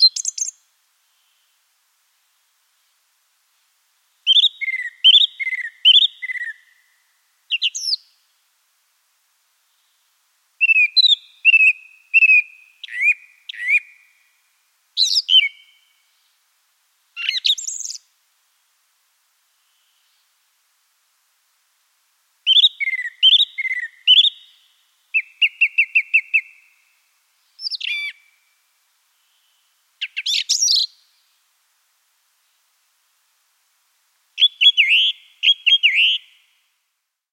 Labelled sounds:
Song Thrush (Turdus philomelos)
- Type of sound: song